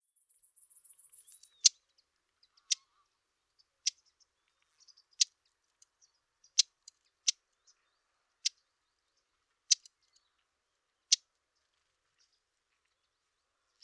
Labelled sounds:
Sedge Warbler (Acrocephalus schoenobaenus)
- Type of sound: call
- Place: Hjälstaviken, Husby-Sjultolft, Uppland, Sweden
- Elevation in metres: 0
- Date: 2023-07-28 20:02
- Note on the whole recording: SNR: 65 dB(ISO/ITU) Recorded: Area and habitat: High grasses on moisty ground close to a shallow flatland lake. Observations: Two Sedge Warblers move along a reed bed while calling. Distant traffic heard from a middle-sized country road. Weather conditions: Partly cloudy. Temperature: 19°C/66.2 °F. Westerly light breeze. Sound classification and description: Cramp, S. (ed.) (1992) The Birds of the Western Palearctic, Volume 6: Warblers. Oxford University Press, Oxford. Other discernible species: